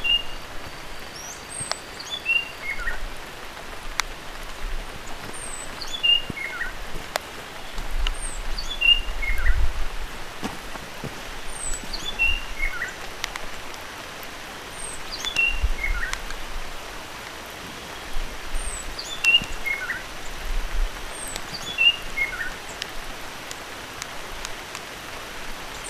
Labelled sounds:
Grey-breasted Wood Wren (Henicorhina leucophrys)
- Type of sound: song